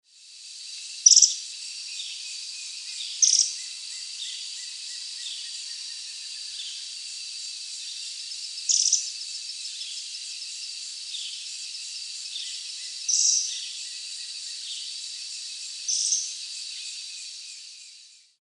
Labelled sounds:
Ochre-breasted Foliage-gleaner (Anabacerthia lichtensteini)
- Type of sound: song
- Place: Yacutinga Lodge, Misiones, Argentina
- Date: 2003-03-19